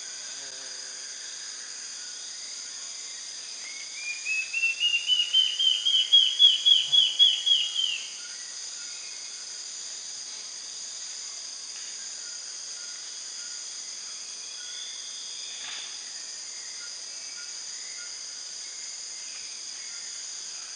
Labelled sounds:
Olivaceous Woodcreeper (Sittasomus griseicapillus)
- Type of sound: song